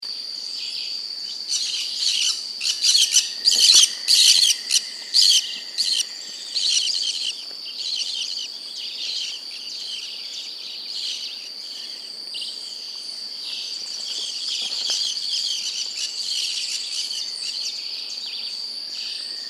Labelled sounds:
Green-cheeked Parakeet (Pyrrhura molinae)
- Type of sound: flight call
- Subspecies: australis
- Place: Calilegua NP, Jujuy, Argentina
- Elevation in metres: 890
- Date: 2006-12-09 07:14